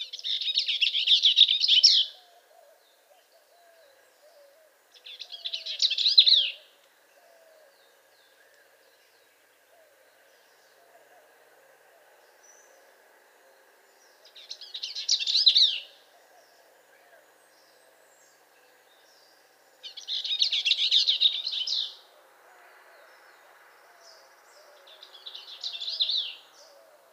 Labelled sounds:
Bell's Vireo (Vireo bellii)
- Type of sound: song